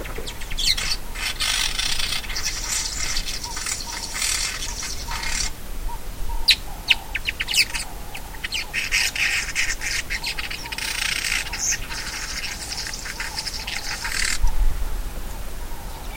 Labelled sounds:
Southern Masked Weaver (Ploceus velatus)
- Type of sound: call
- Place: Graaff-Reinet, Western District, Eastern Cape, South Africa
- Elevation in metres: 850
- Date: 2017-05-16 10:00